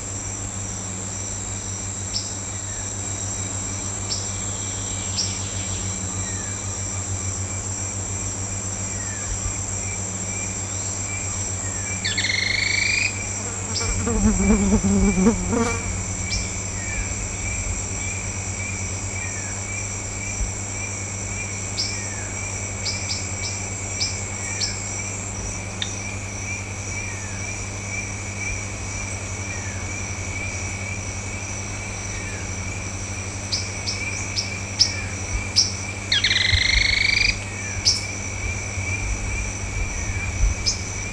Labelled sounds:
Johannes's Tody-Tyrant (Hemitriccus iohannis)
- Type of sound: song